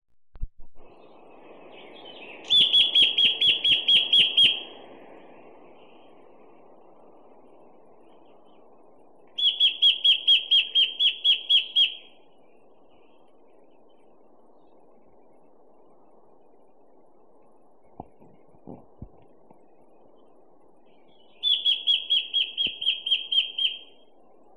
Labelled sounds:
Zeledon's Antbird (Percnostola zeledoni)
- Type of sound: song
- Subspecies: zeledoni
- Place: Fortuna Forest Reserve, Chiriquí, Panama
- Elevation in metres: 1050
- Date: 2010-03-17 07:00
- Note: Natural vocalization, bird seen, close to ground